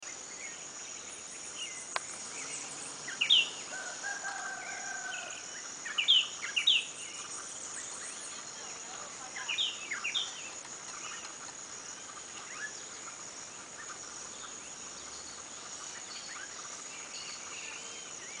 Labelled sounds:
Long-billed Wren (Cantorchilus longirostris)
- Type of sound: Call
- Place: Rio Monte de Trigo - Iperoba - São Francisco do Sul - SC, Brazil
- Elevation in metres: 0
- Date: 2009-11-24 11:23